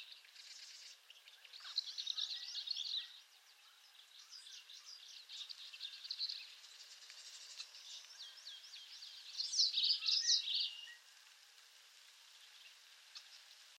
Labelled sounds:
Common Yellowthroat (Geothlypis trichas)